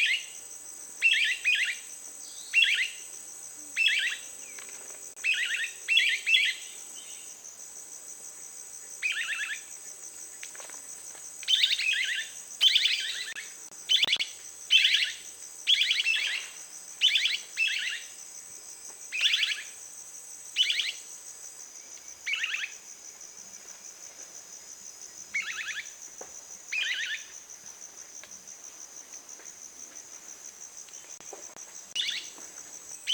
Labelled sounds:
Yellow-throated Flycatcher (Conopias parvus)
- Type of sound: song